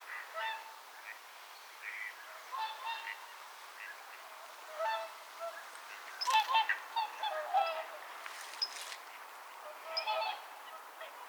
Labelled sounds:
Whooper Swan (Cygnus cygnus)
- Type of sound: call, duet
- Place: Stauwurzel O Apfeldorf, Landsberg am Lech, Oberbayern, Bayern, Germany
- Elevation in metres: 650
- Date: 2022-12-26 10:47